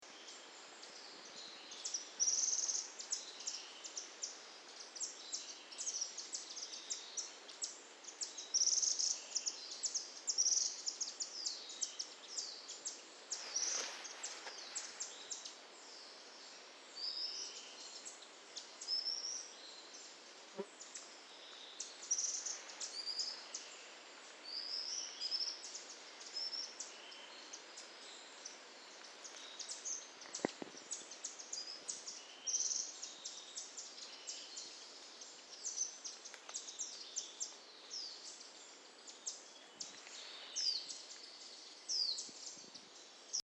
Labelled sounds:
Black-throated Parrotbill (Suthora nipalensis)
- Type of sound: call
- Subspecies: beaulieui
- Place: Doi Inthanon National Park, Km 34.5 Trail, Thailand
- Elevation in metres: 1600
- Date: 2016-10-30 07:00
- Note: group of 5 birds moving through understorey, feeding